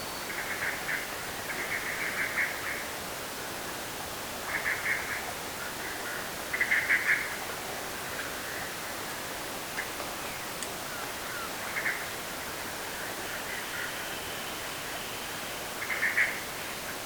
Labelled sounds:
Little Greenbul (Eurillas virens)
- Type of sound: song
- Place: Suni camp, Chita Forest, southern Udzungwa Scarp, Tanzania
- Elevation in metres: 1502
- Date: 2019-07-14 17:28